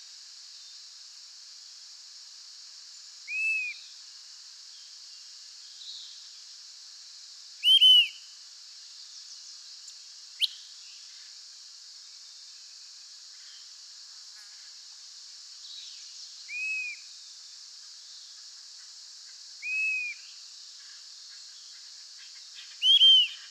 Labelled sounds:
Dusky-capped Flycatcher (Myiarchus tuberculifer)
- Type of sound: call